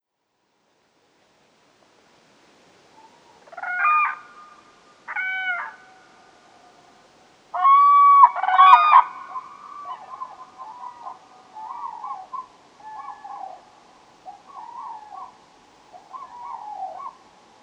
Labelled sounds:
Common Crane (Grus grus)
- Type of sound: duet, song
- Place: Puhatu, Alutaguse Rural Municipality, Ida-Viru maakond, Estonia
- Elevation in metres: 40
- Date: 2020-04-07 05:00